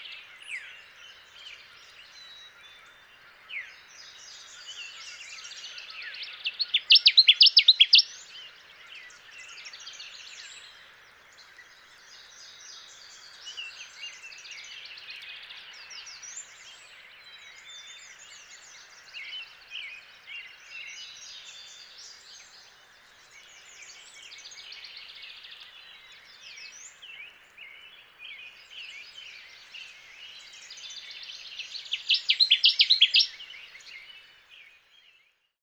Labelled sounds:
Connecticut Warbler (Oporornis agilis)